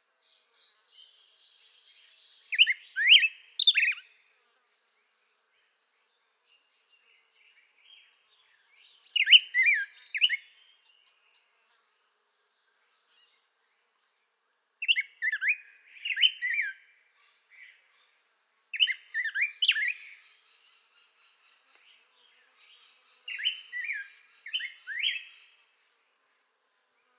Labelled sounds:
Yellow Grosbeak (Pheucticus chrysopeplus)